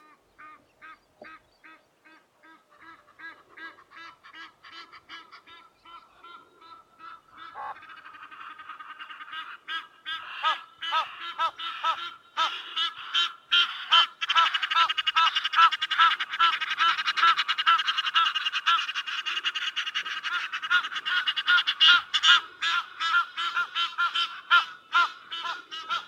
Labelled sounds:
Egyptian Goose (Alopochen aegyptiaca)
- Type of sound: flight call
- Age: adult
- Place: Aberdeen Plain (near Noagashoogte), Western District, Eastern Cape, South Africa
- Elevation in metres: 460
- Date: 2021-03-07 07:00
- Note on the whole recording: Two birds seen flying past in the early morning before sunrise in late summer on a warm calm morning. They were heading for a drainage line with bushes